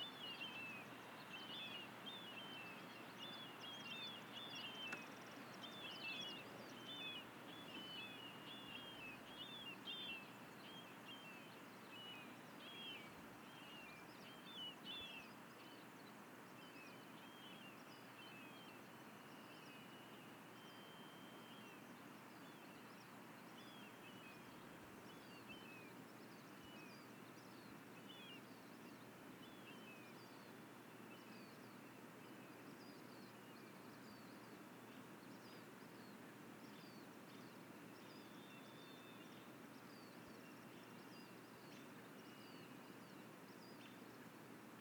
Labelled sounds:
Marbled Murrelet (Brachyramphus marmoratus)